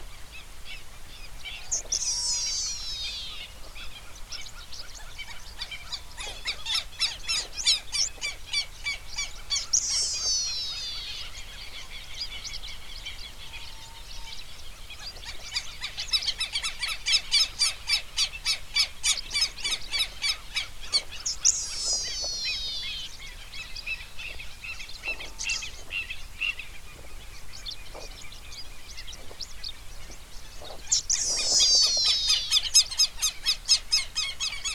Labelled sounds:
Yellowish Pipit (Anthus lutescens)